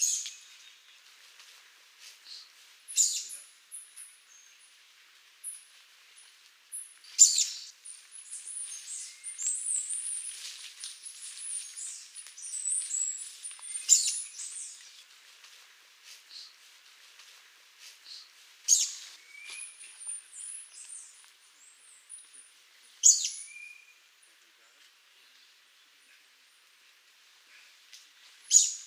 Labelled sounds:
Scaly-throated Foliage-gleaner (Anabacerthia variegaticeps)
- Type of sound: call